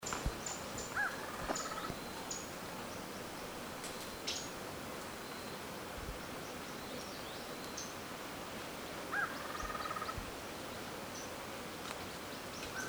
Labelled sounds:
Black-crowned Antshrike (Thamnophilus atrinucha)
- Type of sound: call, song
- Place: El Caucho Biological Station, Tumbes, Peru
- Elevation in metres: 580
- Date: 2009-06-11 10:05
- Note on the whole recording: Response to playback from pair (another bird off-mic) in semi-deciduous forest